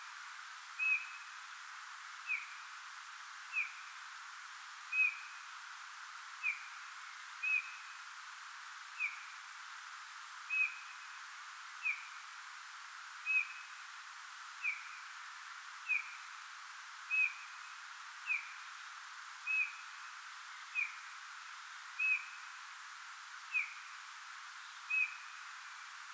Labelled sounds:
Eurasian Bullfinch (Pyrrhula pyrrhula)